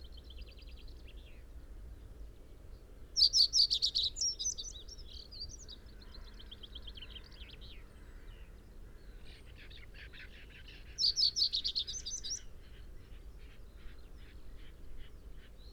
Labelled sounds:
Common Reed Bunting (Emberiza schoeniclus)
- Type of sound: song